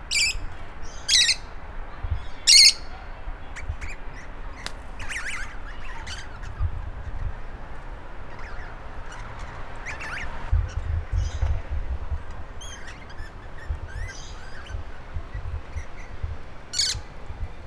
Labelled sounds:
Musk Lorikeet (Glossopsitta concinna)
- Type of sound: call